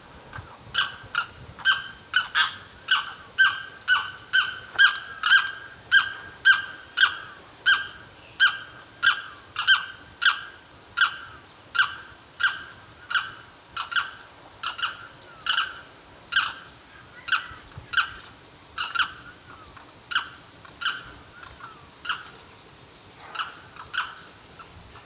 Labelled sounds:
Limpkin (Aramus guarauna)
- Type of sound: call